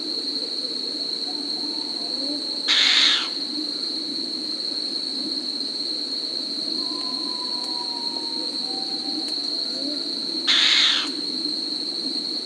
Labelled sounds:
Striped Owl (Asio clamator)
- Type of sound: call